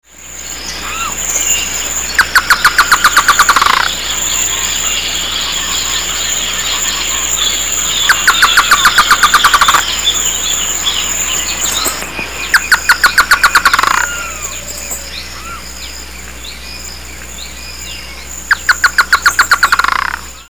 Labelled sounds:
Chotoy Spinetail (Schoeniophylax phryganophilus)
- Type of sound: call
- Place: Estancia Mimosa, Bonito, Mato Grosso do Sul, Brazil
- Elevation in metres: 320
- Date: 2002-05-06 08:30